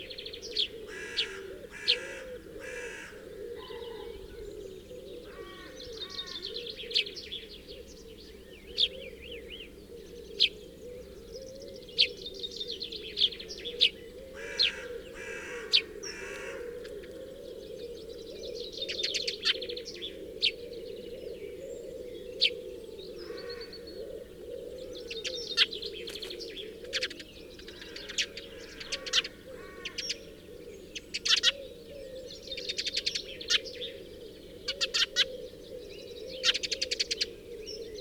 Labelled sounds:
Eurasian Tree Sparrow (Passer montanus)
- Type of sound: call